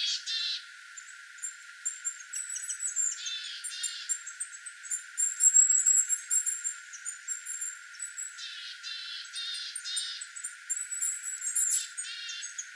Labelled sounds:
Willow Tit (Poecile montanus)